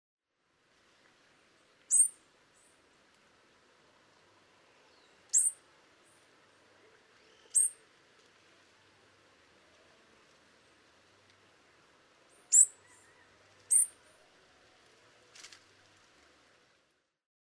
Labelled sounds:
Black-fronted Brushfinch (Atlapetes nigrifrons)